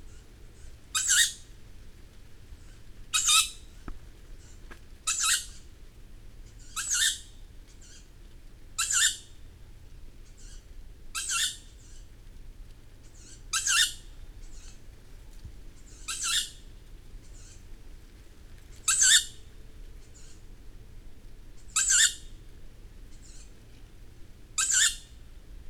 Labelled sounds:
Tawny Owl (Strix aluco)
- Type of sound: call